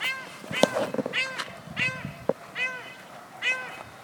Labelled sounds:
Heermann's Gull (Larus heermanni)
- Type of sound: call
- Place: Esterito Bahia San Carlos, Guaymas, Sonora, Mexico
- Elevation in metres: 0
- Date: 2016-12-14 13:30
- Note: Vocalizations from single adult. Amplified (13.9dB)